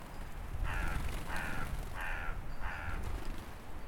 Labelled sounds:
Hooded Crow (Corvus cornix)
- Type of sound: call
- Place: Isle of Rum, Scotland, United Kingdom
- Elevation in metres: 10
- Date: 2021-01-31 10:40